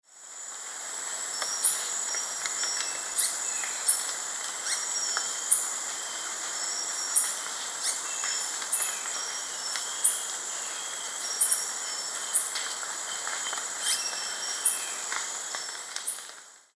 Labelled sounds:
Scarlet-thighed Dacnis (Dacnis venusta)
- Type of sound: call
- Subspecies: fuliginata
- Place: Esmeraldas: Awacachi Biological Corridor, Río Bogotá area, Ecuador
- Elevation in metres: 100
- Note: Moore et al. 2013: Bird Sounds of Ecuador DVD Pair or family group